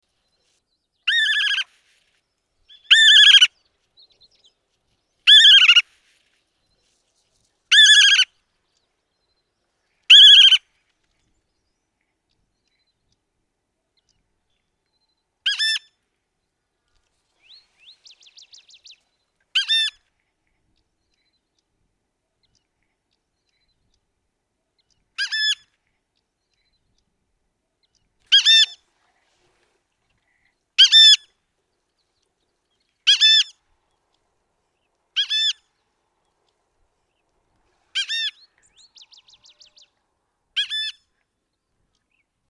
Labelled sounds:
Rouget's Rail (Rougetius rougetii)
- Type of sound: call
- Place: Dinsho wetlands, Ethiopia
- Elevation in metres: 3000
- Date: 2015-11-01 14:50
- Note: calls from one of a pair of birds along the edge of a highway through open grasslands with scattered bushes, in response to playback